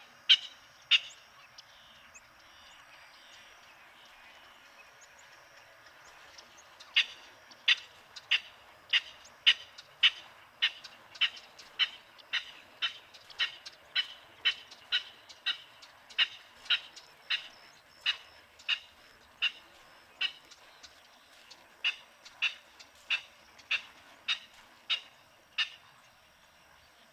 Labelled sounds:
King Rail (Rallus elegans)
- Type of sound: call